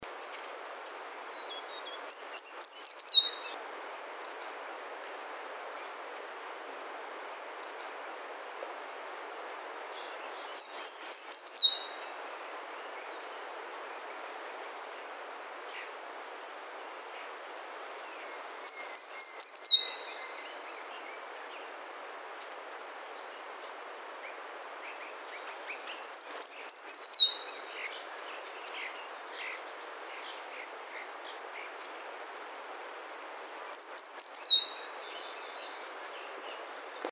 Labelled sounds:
Sulphur-breasted Warbler (Phylloscopus ricketti)
- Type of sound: song
- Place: Emei Feng, Fujian, China
- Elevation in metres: 1500
- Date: 2014-05-13 10:59